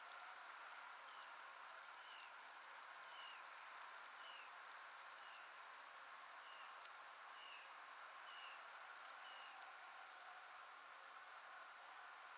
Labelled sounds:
Common Tern (Sterna hirundo)
- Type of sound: nocturnal flight call
- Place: Kabeltromlebakken, Grenen, Skagen, Fredrikshavn Kommune, Denmark
- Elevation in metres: 0
- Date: 2020-09-15 21:19
- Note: Common Tern? Recorded with Olympus LS-P4 and Primo EM-172 microphones Filters used : High-pass filter 1500 Hz -12dB, Fade in, Fade out, Amplify +12 dB